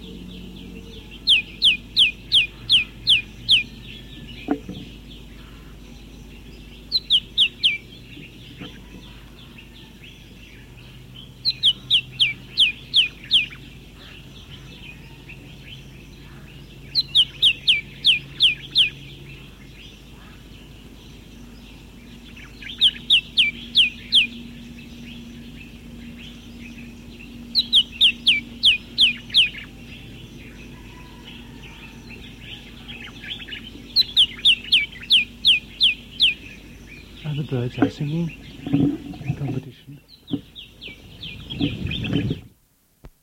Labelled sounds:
Splendid Sunbird (Cinnyris coccinigastrus)
- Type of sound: song